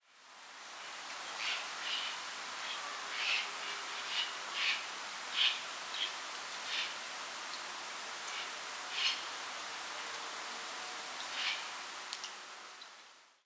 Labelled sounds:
Purple Heron (Ardea purpurea)
- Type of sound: flight call, nocturnal flight call
- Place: Tarnos, Landes, Nouvelle-Aquitaine, France
- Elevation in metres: 40
- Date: 2019-08-19 23:30
- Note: Filters use : high pass filter : 2000 kHz - 12 dB, amplify : 30dB, fade in, fade out